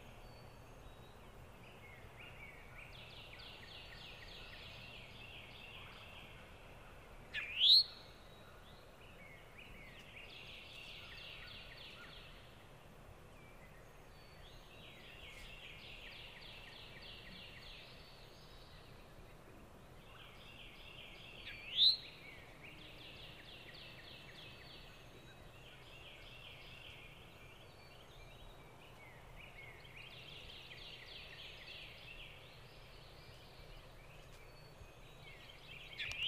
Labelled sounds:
Eastern Towhee (Pipilo erythrophthalmus)